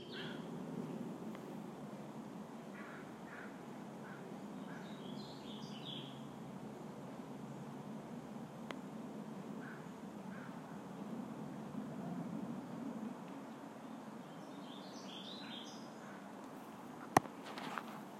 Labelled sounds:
Warbling Vireo (Vireo gilvus)
- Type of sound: song
- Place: Burnaby, Greater Vancouver, British Columbia, Canada
- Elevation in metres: 30
- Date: 2019-05-17 17:00